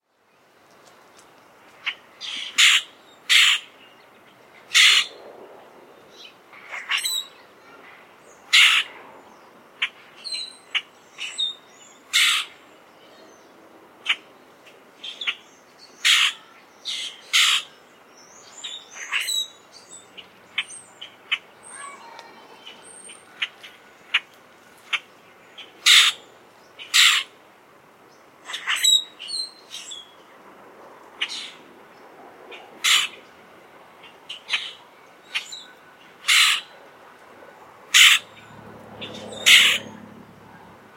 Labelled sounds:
Common Grackle (Quiscalus quiscula)
- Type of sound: call, song
- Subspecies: versicolor
- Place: Logan, Cache County, Utah, United States
- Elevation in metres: 1400
- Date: 2014-09-23 12:37
- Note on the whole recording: Uncommon to rare in this area, at the edge of the species' range. eBird checklist